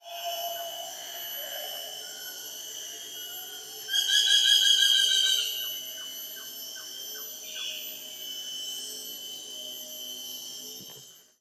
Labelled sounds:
Rufous Woodpecker (Micropternus brachyurus)
- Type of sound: song
- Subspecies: badius
- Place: Johor, Panti Forest Reserve, Bunker Trail, Malaysia
- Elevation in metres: 10
- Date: 2024-03-16 08:00